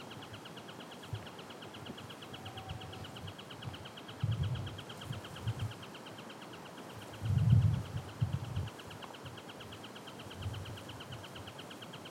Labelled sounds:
Diademed Tapaculo (Scytalopus schulenbergi)
- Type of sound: song